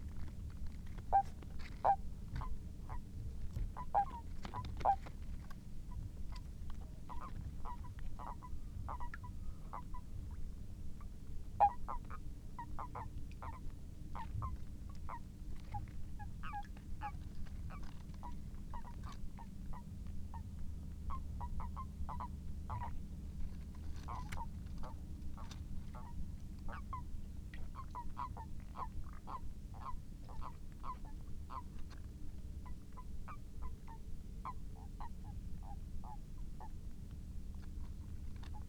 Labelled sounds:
Common Toad (Bufo bufo)
- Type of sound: advertisement call